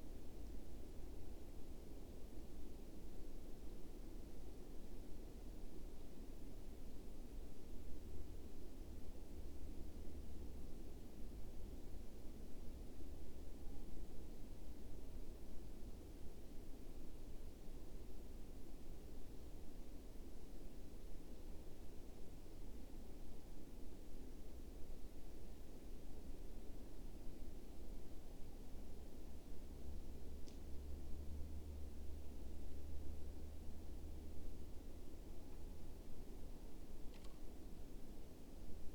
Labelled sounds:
Great Grey Owl (Strix nebulosa)
- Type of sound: song